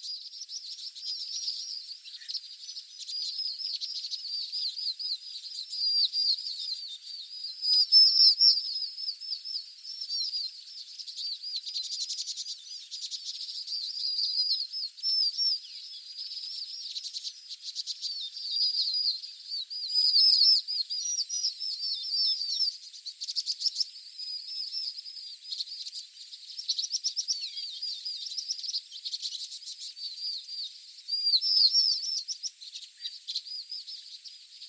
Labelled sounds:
Vinous-throated Parrotbill (Sinosuthora webbiana)
- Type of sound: call